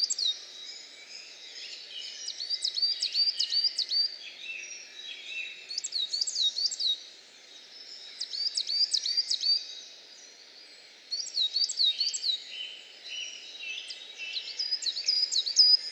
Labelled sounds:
Coal Tit (Periparus ater)